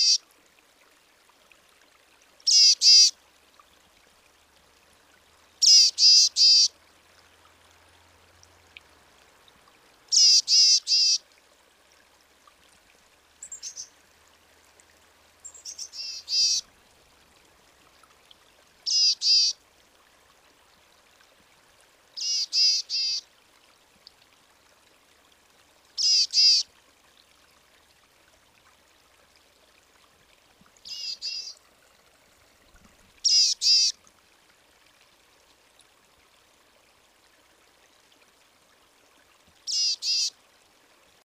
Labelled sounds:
Boreal Chickadee (Poecile hudsonicus)
- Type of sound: call